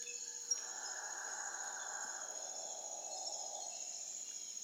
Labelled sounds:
Capuchinbird (Perissocephalus tricolor)
- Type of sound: call
- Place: Cabo Frio, Amazonas, Brazil
- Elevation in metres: 140
- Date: 2018-07-01 05:48